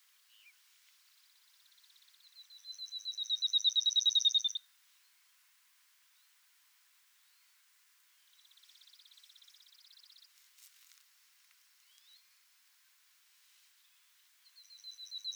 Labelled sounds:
Brewer's Sparrow (Spizella breweri)
- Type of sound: song